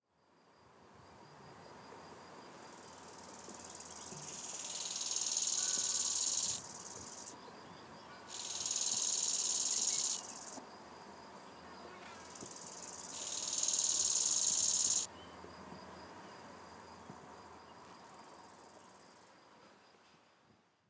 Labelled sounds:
Chorthippus biguttulus
- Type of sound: calling song
- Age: adult
- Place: Naturschutzgebiet "Roter Rain und Umgebung", Germany
- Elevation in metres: 260
- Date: 2019-07-15 13:31
- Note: Sunny. Highpass-Filter 75 Hz 48 dB, 400 Hz 12 dB